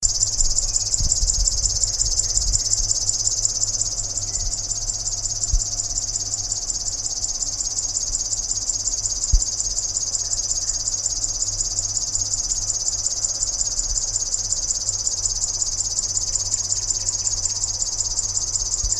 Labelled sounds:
River Warbler (Locustella fluviatilis)
- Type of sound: song
- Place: Siringe, Jönköping, Jönköpings län, Sweden
- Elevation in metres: 180
- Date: 2015-06-16 23:30